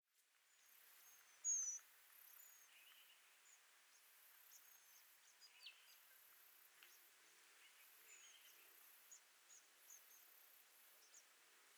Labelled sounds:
White-browed Tit-warbler (Leptopoecile sophiae)
- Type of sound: call
- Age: adult, juvenile
- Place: Myk, Zaamin District, Jizzakh Region, Uzbekistan
- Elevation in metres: 2400
- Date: 2021-06-16 16:18